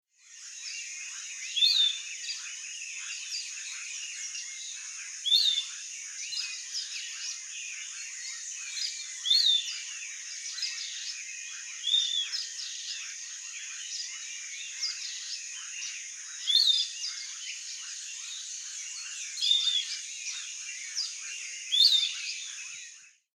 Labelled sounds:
Piratic Flycatcher (Legatus leucophaius)
- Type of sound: song
- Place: Esquinas lodge, Piedras Blancas NP, Puntarenas, Costa Rica
- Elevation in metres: 100
- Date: 2010-03-22 05:35